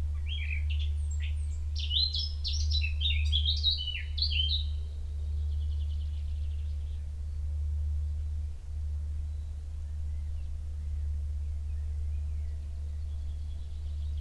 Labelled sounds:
Eurasian Blackcap (Sylvia atricapilla)
- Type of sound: song